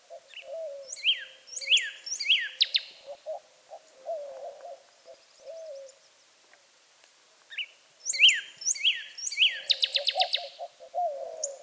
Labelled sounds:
Northern Cardinal (Cardinalis cardinalis)
- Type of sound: song